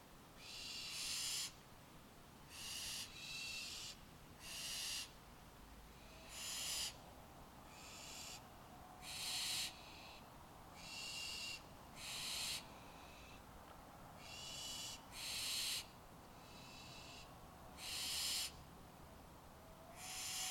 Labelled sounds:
Western Barn Owl (Tyto alba)